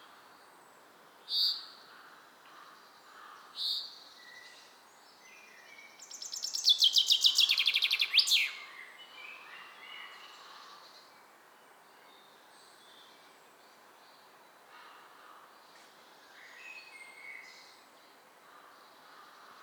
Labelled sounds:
Common Chaffinch (Fringilla coelebs)